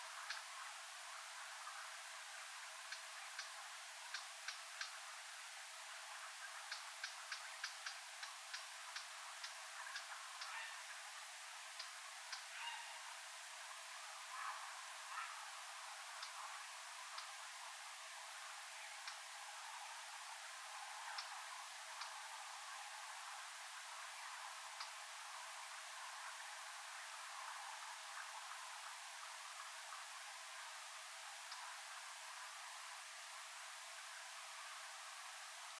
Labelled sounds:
Eurasian Blackcap (Sylvia atricapilla)
- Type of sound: alarm call